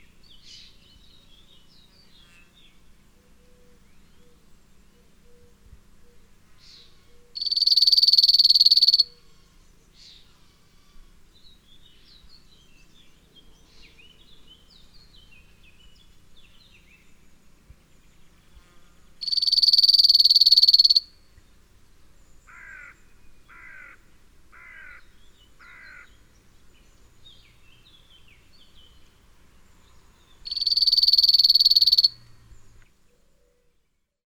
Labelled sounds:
Cirl Bunting (Emberiza cirlus)
- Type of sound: song